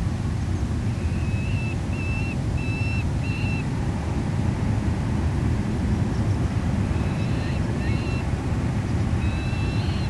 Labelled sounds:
Peregrine Falcon (Falco peregrinus)
- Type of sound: flight call